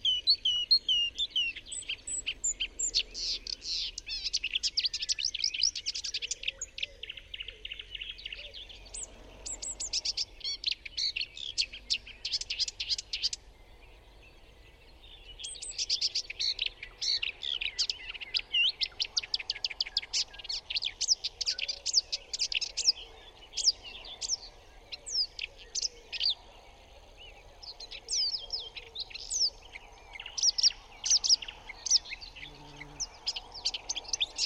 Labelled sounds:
Marsh Warbler (Acrocephalus palustris)
- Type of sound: song